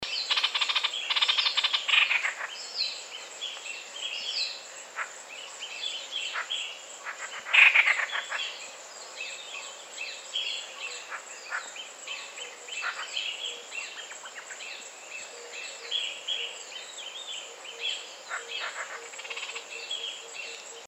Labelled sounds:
Fischer's Greenbul (Phyllastrephus fischeri)
- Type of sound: call
- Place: Arabuko-Sokoke Forest, Kenya
- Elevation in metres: 60
- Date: 2018-12-03 07:45